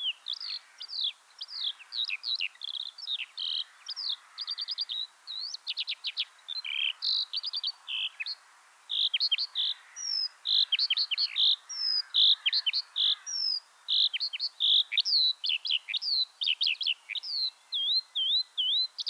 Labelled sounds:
Eurasian Skylark (Alauda arvensis)